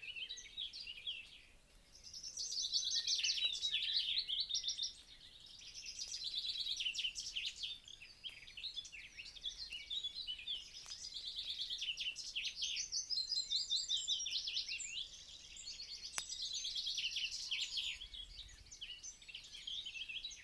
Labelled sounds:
Common Chaffinch (Fringilla coelebs)
- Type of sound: song